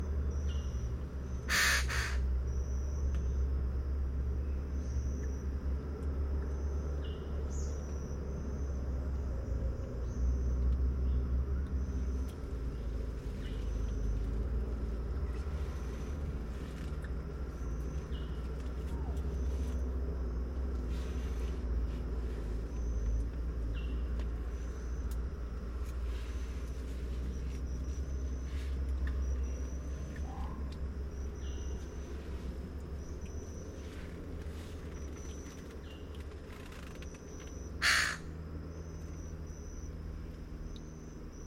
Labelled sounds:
Magnificent Bird-of-paradise (Diphyllodes magnificus)
- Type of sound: call
- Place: Syoubri, Arfak Mountains, Indonesia
- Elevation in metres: 1600
- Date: 2017-09-11 15:30